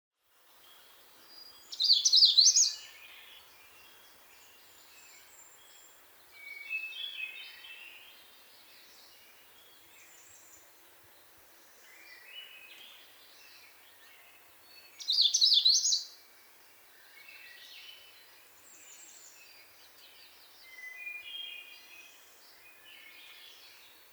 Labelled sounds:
Magnolia Warbler (Setophaga magnolia)
- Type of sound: song
- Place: Moosehorn NWR, Edmunds Division, Washington Co, Maine, United States
- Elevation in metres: 20
- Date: 2012-05-23 06:53